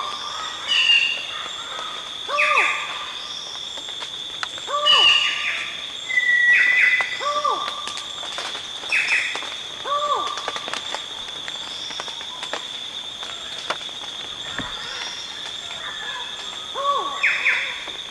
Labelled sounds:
Collared Forest Falcon (Micrastur semitorquatus)
- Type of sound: call